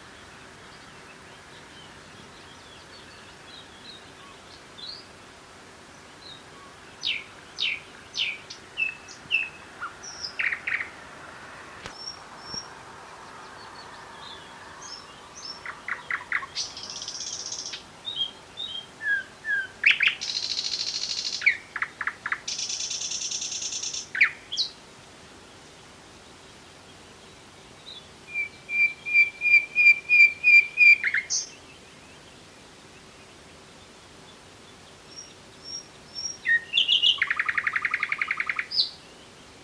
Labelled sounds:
Thrush Nightingale (Luscinia luscinia)
- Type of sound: song